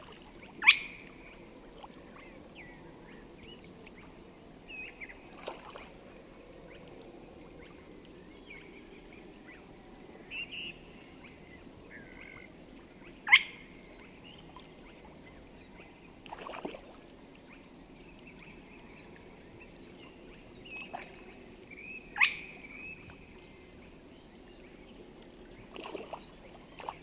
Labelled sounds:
Spotted Crake (Porzana porzana)
- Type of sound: song
- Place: Kökar, Åland, Finland
- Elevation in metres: 0
- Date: 2018-06-28 00:51